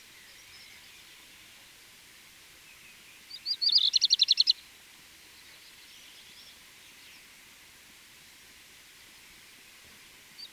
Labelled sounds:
Black Redstart (Phoenicurus ochruros)